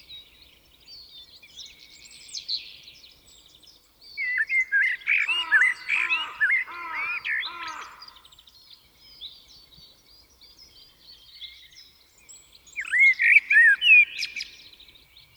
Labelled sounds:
Common Blackbird (Turdus merula)
- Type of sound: song